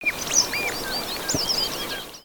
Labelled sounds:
Western Yellow Wagtail (Motacilla flava)
- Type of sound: call
- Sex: male
- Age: adult
- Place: Salekhard, Priuralsky District, Yamalo-Nenetskiy, Russian Federation
- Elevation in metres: 10
- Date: 2018-06-07 16:00
- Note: Male with weak supercilium